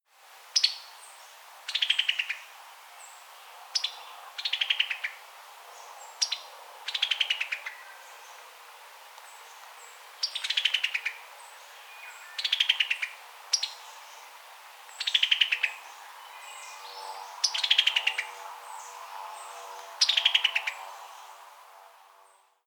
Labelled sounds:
Summer Tanager (Piranga rubra)
- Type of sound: call
- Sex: female, male
- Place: Crow's Nest Natural Area Preserve, Stafford County, Virginia, United States
- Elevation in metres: 50
- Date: 2017-06-10 11:30
- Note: Field Number: VA2017 JRS 13; pair(male and female), rocking back and forth, with male sometimes swooping at female (video documented)